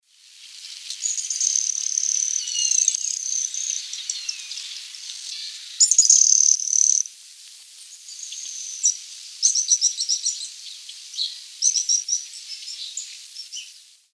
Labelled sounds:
Tufted Tit-Spinetail (Leptasthenura platensis)
- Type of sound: song
- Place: Mar Chiquita, Buenos Aires, Argentina
- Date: 2005-09-10